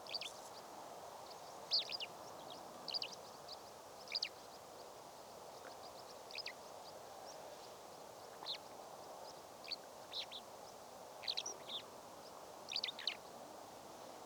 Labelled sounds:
Richard's Pipit (Anthus richardi)